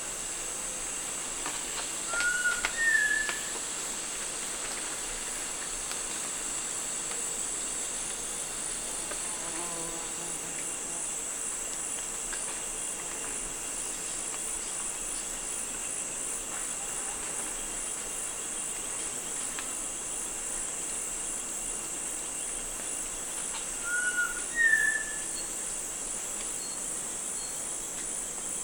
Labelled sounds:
White-tailed Alethe (Alethe diademata)
- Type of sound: song
- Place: Ankasa NP Ghana, Ghana
- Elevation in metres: 40
- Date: 2018-02-07 09:00